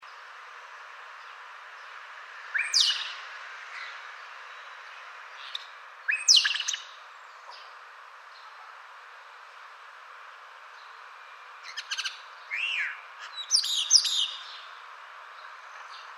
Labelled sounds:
Spotless Starling (Sturnus unicolor)
- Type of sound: song
- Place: Esparreguera, Catalonia, Spain
- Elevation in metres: 240
- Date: 2014-03-31 18:56
- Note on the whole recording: singing from a building where this species nests